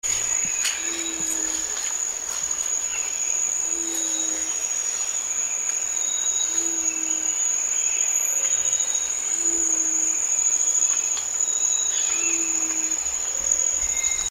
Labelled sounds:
Ruddy Quail-Dove (Geotrygon montana)
- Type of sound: song
- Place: Bosque del Rio Tigre Lodge, Osa Peninsula, Costa Rica
- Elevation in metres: 130
- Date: 2014-01-21 09:30